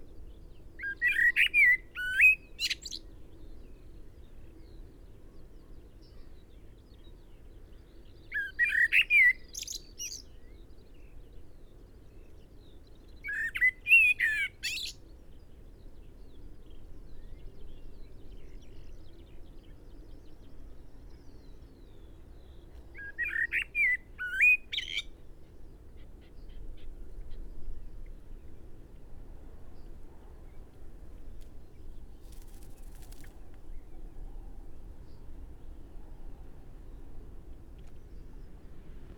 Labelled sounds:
Common Blackbird (Turdus merula)
- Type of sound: song